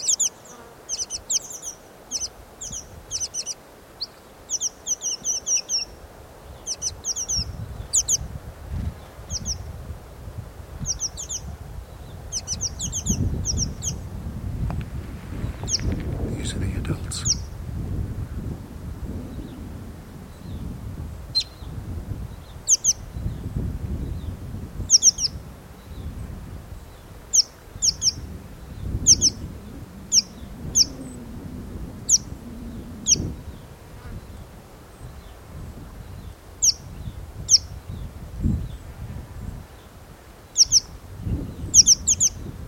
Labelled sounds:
Buff-bellied Pipit (Anthus rubescens)